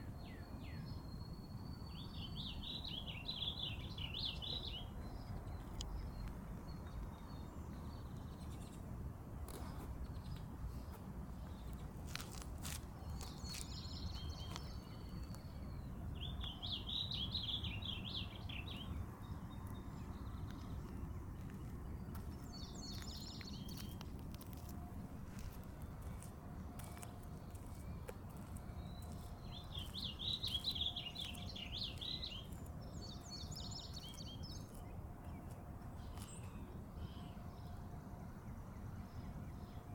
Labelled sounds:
Blue Grosbeak (Passerina caerulea)
- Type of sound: song
- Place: Flying Cloud Airport (FCM) (near Eden Prairie), Hennepin County, Minnesota, United States
- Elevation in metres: 260
- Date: 2020-07-03 06:30